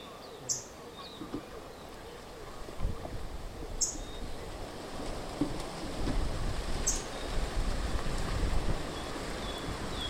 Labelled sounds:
Striated Starling (Aplonis striata)
- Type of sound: call
- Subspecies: atronitens
- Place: Ouvea, New Caledonia, France
- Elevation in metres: 10
- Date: 2012-09-08 13:30
- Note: Very distinctive "chik" call, also heard on Grande Terre